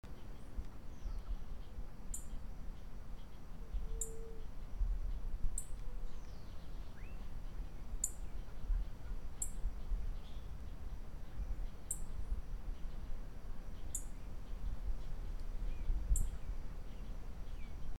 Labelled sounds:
Cabanis's Ground Sparrow (Melozone cabanisi)
- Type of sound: call
- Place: Getsemaní-Heredia, Costa Rica
- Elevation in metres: 1300
- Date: 2009-05-26